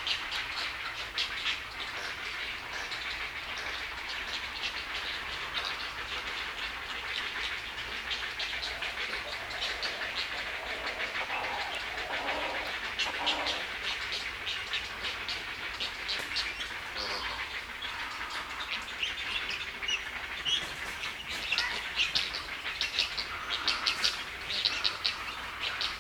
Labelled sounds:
Grey Heron (Ardea cinerea)